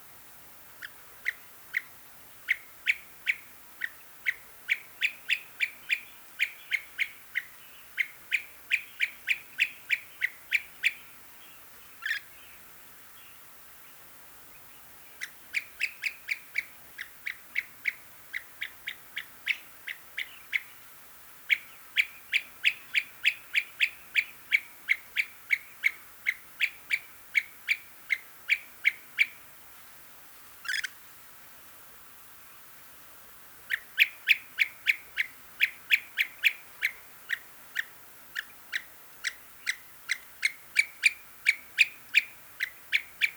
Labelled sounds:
Brown-crested Flycatcher (Myiarchus tyrannulus)
- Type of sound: call